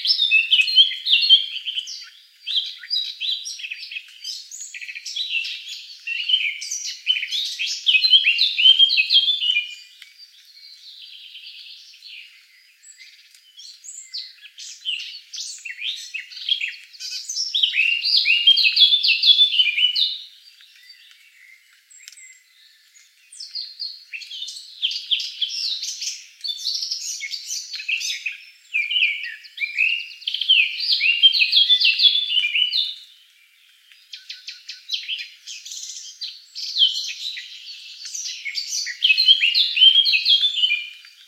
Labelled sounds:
Eurasian Blackcap (Sylvia atricapilla)
- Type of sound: song